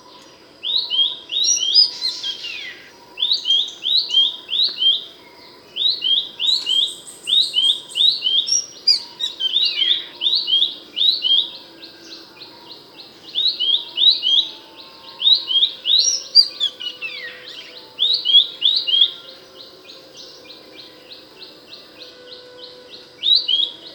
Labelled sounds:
Buff-breasted Babbler (Pellorneum tickelli)
- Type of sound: song